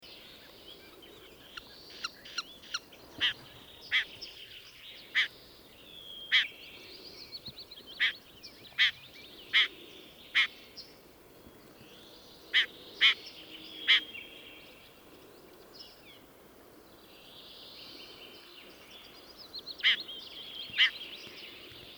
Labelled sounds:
Red-backed Shrike (Lanius collurio)
- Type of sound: mimicry/imitation, song
- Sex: male
- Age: adult
- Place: Helgøya, Ringsaker, Hedmark, Norway
- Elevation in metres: 280
- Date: 2021-05-27 12:21